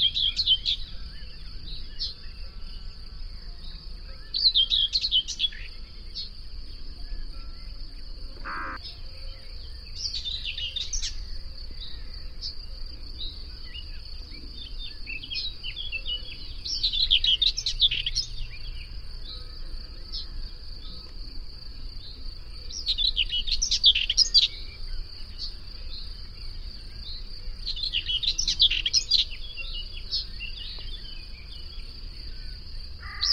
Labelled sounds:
Common Whitethroat (Curruca communis)
- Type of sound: song